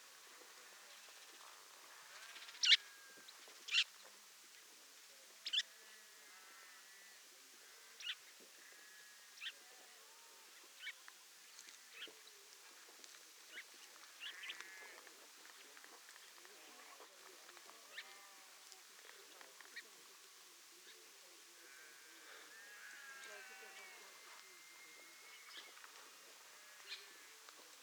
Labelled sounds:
Rock Sparrow (Petronia petronia)
- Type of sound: flight call
- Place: Chandmani, Khovd, Mongolia
- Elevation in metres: 3400
- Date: 2022-08-28 10:00